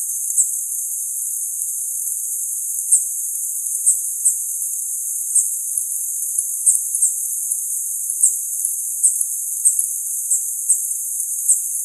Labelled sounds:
Purple Honeycreeper (Cyanerpes caeruleus)
- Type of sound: call